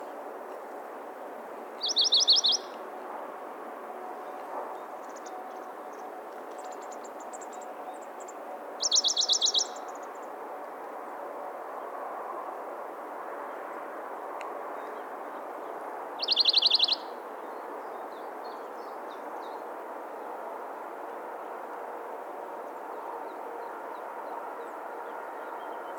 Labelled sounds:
Western Bonelli's Warbler (Phylloscopus bonelli)
- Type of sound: song
- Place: Leuk, Leuk, Wallis, Switzerland
- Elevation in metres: 700
- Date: 2021-04-21 09:00
- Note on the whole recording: same ind. as XC641489